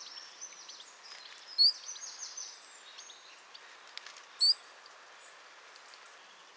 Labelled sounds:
Common Chiffchaff (Phylloscopus collybita)
- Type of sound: call
- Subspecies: tristis
- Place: Herblay, Val-d'Oise, Île-de-France, France
- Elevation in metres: 20
- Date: 2019-11-24 08:30